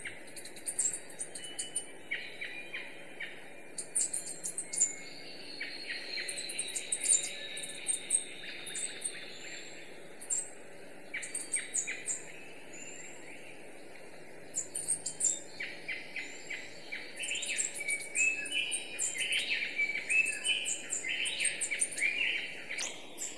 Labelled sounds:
Black-cheeked Warbler (Basileuterus melanogenys)